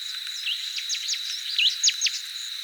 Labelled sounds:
Singing Cisticola (Cisticola cantans)
- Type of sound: call
- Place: Banda-cottage, forest edge, agricultur landscape, Mafwemiro forest, Mpwapwa, Dodoma Region, Tanzania
- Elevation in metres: 1864
- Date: 2019-06-17 17:31
- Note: For the time being uploaded as Cisticola cantans but ID is uncertain!